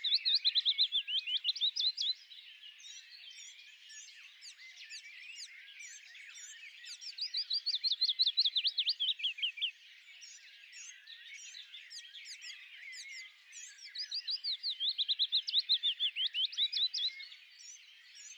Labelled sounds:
Willow Warbler (Phylloscopus trochilus)
- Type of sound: song